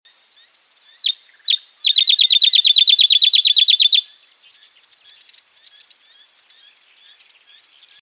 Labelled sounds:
Grey Emutail (Bradypterus seebohmi)
- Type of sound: song
- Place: Ranomafana National Park, Amboditanimana, Madagascar
- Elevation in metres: 1200
- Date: 2012-11-14